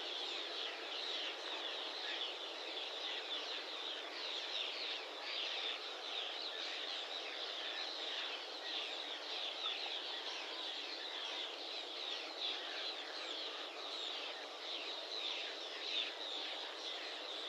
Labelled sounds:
Whiskered Tern (Chlidonias hybrida)